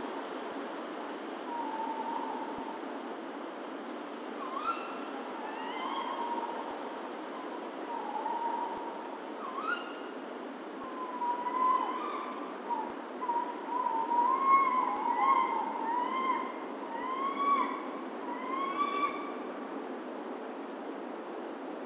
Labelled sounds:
Tawny Owl (Strix aluco)
- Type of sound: call